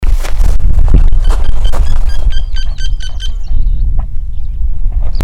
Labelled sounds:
Nubian Woodpecker (Campethera nubica)
- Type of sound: alarm call, call
- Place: Soda Plain, Ethiopia
- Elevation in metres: 1500
- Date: 2012-11-19 07:30
- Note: Wind/handling noise at beginning of recording